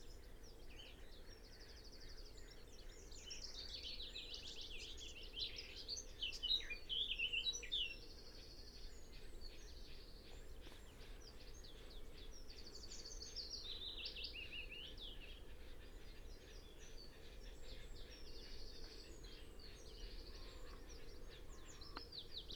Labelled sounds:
Eurasian Blackcap (Sylvia atricapilla)
- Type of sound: song